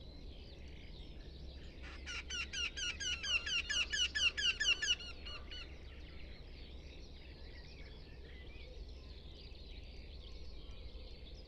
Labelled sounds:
Eurasian Wryneck (Jynx torquilla)
- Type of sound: song